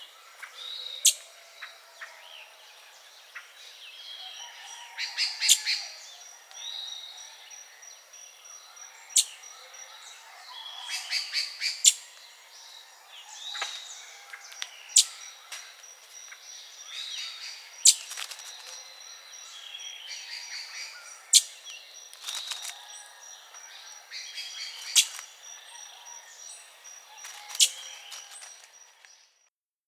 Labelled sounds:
Pale-breasted Thrush (Turdus leucomelas)
- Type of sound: call
- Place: Mana Dulce, Cundinamarca, Colombia
- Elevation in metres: 380
- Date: 2020-03-04 16:30
- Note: recently fledged bird